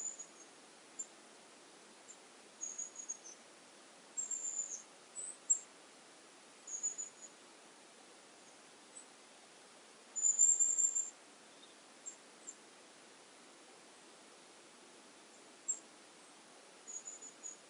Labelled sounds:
European Crested Tit (Lophophanes cristatus)
- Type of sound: call